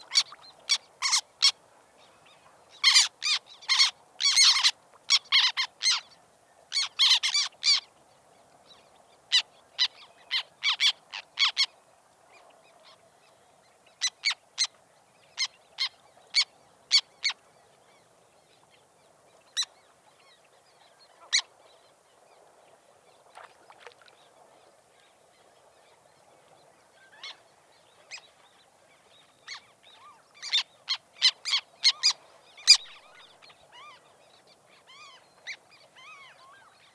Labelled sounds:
Black Tern (Chlidonias niger)